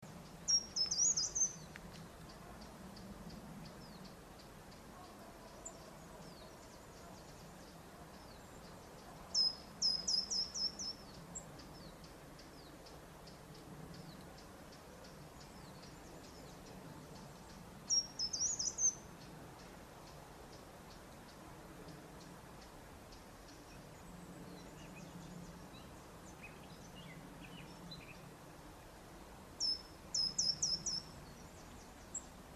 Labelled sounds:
Short-toed Treecreeper (Certhia brachydactyla)
- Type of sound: call, song
- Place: Praia Fluvial de Adaufe, Braga, Portugal
- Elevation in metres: 30
- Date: 2019-03-21 11:27